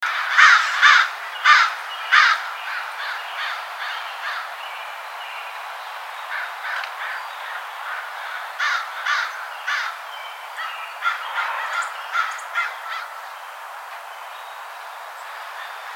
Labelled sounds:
American Crow (Corvus brachyrhynchos)
- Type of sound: call
- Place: 2310 North Wygant Street, North Portland, Multnomah County, Oregon, United States
- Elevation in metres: 60
- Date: 2020-02-16 06:04